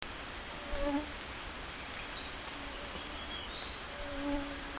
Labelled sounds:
Three-striped Warbler (Basileuterus tristriatus)
- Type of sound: song
- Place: La Aurora, Galan, Yariguies, Santander, Colombia
- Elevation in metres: 2700